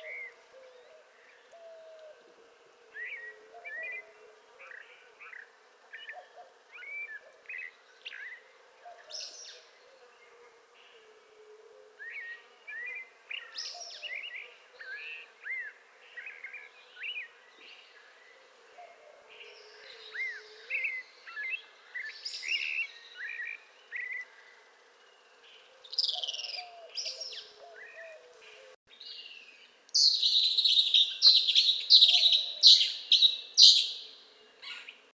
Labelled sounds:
Thick-billed Kingbird (Tyrannus crassirostris)
- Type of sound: call